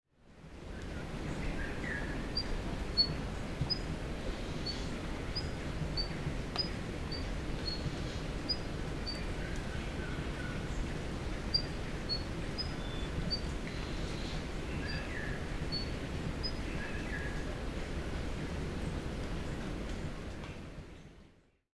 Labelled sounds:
Friendly Fantail (Rhipidura albolimbata)
- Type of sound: song
- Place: near Kumul Lodge, Enga province, Papua New Guinea
- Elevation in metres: 2600
- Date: 2012-09-18 08:30